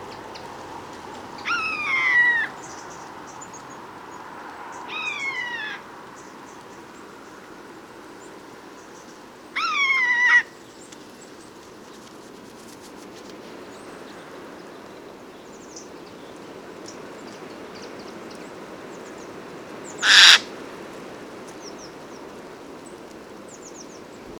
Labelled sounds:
Eurasian Jay (Garrulus glandarius)
- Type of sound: call